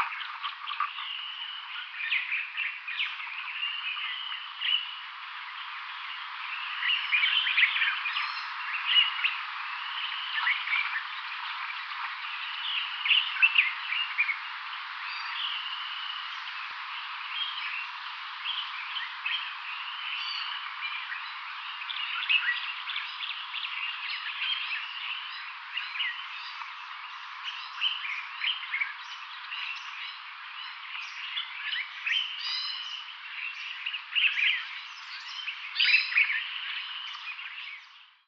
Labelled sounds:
Dark-capped Bulbul (Pycnonotus tricolor)
- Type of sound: call